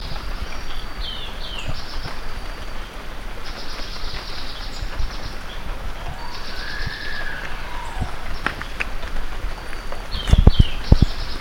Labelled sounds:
Wattled Guan (Aburria aburri)
- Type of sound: song
- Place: Ruta Pachijal, Mindo (near Rancho del Medio), Pichincha, Ecuador
- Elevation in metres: 1600
- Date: 2023-10-25 17:08